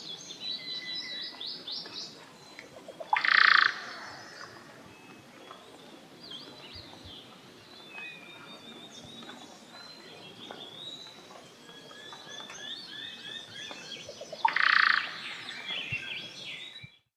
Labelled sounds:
Dusky-green Oropendola (Psarocolius atrovirens)
- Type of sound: song